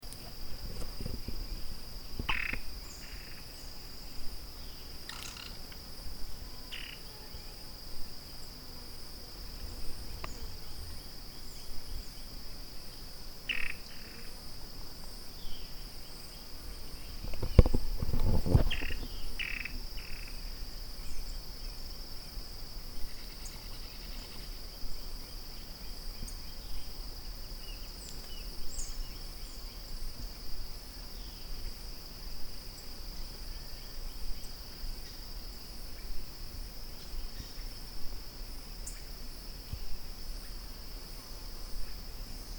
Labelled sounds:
Ochre-faced Tody-Flycatcher (Poecilotriccus plumbeiceps)
- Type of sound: song
- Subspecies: viridiceps
- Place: Abajo de Aguada del Tigre, PN Calilegua, Jujuy, Argentina
- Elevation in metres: 1000
- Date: 2003-01-26 17:30